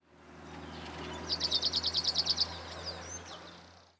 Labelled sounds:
Cirl Bunting (Emberiza cirlus)
- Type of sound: song
- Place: Centre de Camping, Ain Soltane, Ghardimaou, Gouvernorat de Jendouba, Tunisia
- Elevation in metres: 750
- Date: 2015-11-13 07:20